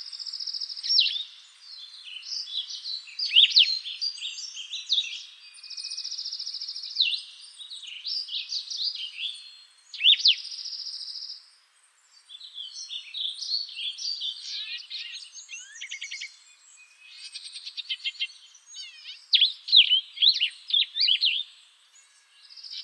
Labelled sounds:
Cassin's Vireo (Vireo cassinii)